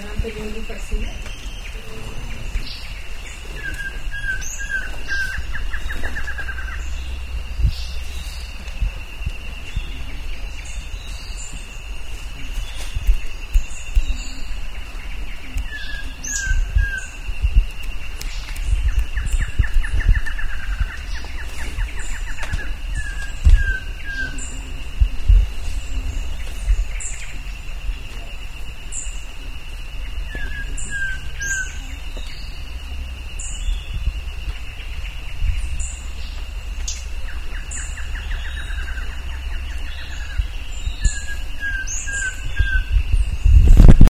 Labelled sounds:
Collared Trogon (Trogon collaris)
- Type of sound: song